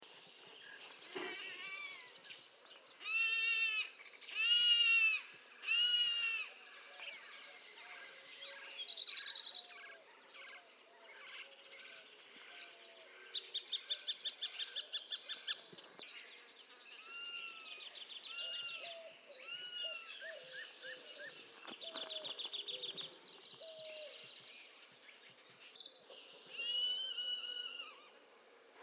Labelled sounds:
Zone-tailed Hawk (Buteo albonotatus)
- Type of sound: call
- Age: adult
- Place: Las Cienegas National Conservation Area (Empire Gulch), Pima County, Arizona, United States
- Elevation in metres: 1400
- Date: 2020-05-15 06:50
- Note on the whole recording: calls from an adult apparently at/near a nest, interval shortened at 0:16, both of these seemingly not related to my presence; interval shortened at 0:26, in flight, probably coming out because it thought a Common Raven was coming its way (the raven went elsewhere); at 0:44, again spontaneous; 1:03 for one call, a fragment; interval shortened at 1:08 for calls and chuffing as I took the trail near its tree, landing in the next tree up the Gulch (loudest part because I was closest); interval shortened at 1:47 for chuffing in flight as it returned to its presumed nest tree after I was farther down the trail; after 1:54, another call series that I think had nothing to do with my presence; overall, many selections of variable quality from the same bird/pair